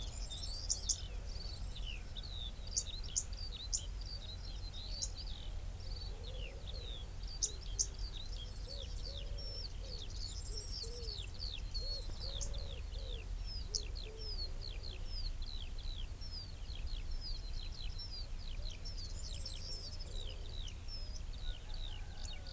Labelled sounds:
Corn Bunting (Emberiza calandra)